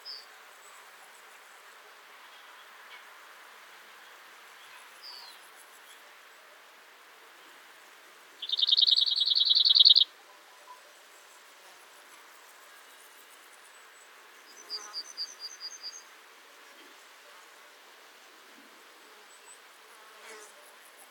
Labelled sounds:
Cirl Bunting (Emberiza cirlus)
- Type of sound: song